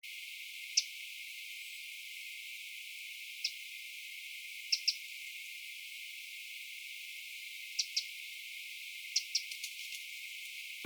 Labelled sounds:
Eurasian Wren (Troglodytes troglodytes)
- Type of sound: alarm call
- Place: Elbrusskiy rayon, Kabardino-Balkarskaya Republits, Russian Federation
- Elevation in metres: 1500
- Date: 2016-10-13 10:00